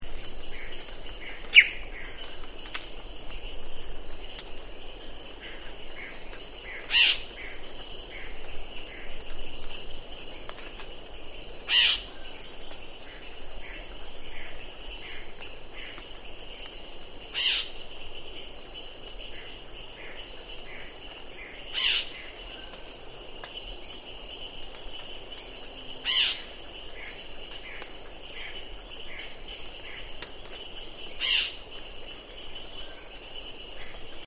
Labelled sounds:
White-lined Antbird (Myrmoborus lophotes)
- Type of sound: call
- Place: Manu Learning Center, Madre de Dios, Peru
- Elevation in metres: 500
- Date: 2011-07-20 06:10
- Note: Natural vocalizations - chups and scolds